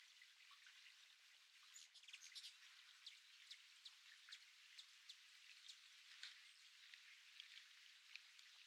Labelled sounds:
Ruby-throated Hummingbird (Archilochus colubris)
- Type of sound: call
- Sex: male
- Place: Horsetooth Lake Estates, Larimer County, Colorado, United States
- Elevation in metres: 1800
- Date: 2016-09-01 09:00
- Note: Vagrant/migrant defending a feeder at a private residence in lower foothills of Rocky Mountains. Recording amplified and filtered for clarity